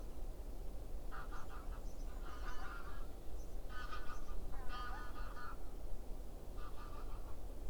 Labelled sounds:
Greylag Goose (Anser anser)
- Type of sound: flight call
- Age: adult
- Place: Kristinelund, Mörbylånga Municipality, Kalmar län, Sweden
- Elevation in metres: 20
- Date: 2022-05-15 05:03